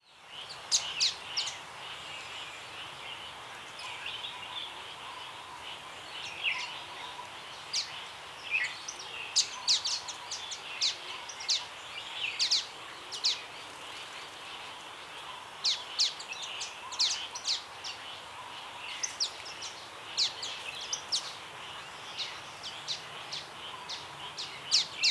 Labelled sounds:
Common Waxbill (Estrilda astrild)
- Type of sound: call
- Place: Etang du Gol, Saint-Louis, Reunion Island, France
- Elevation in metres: 10
- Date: 2017-09-24 10:00